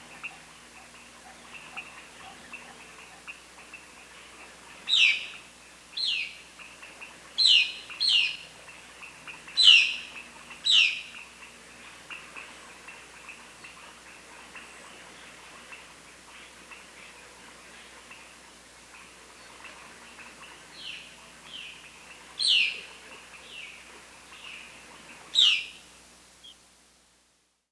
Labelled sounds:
Violaceous Jay (Cyanocorax violaceus)
- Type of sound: call